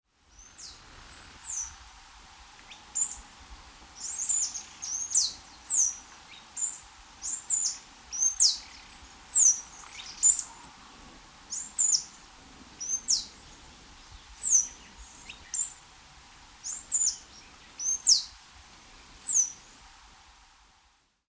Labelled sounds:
Grey-browed Brushfinch (Arremon assimilis)
- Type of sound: song
- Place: Bogota, Quebrada la Vieja, Colombia
- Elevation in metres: 2800
- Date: 2002-12-12 06:00